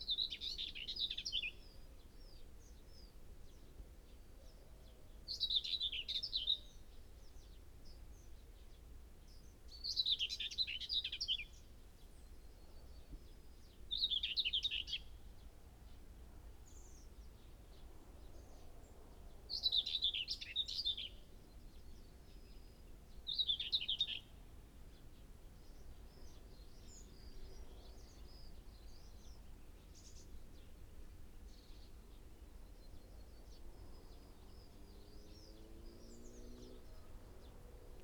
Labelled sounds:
Common Whitethroat (Curruca communis)
- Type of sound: song